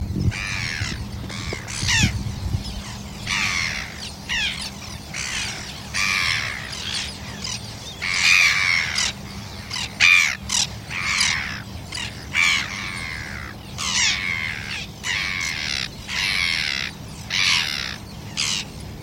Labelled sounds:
Black-billed Gull (Chroicocephalus bulleri)
- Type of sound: call
- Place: Kereta, Waikato, New Zealand
- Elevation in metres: 0
- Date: 2020-01-20 10:00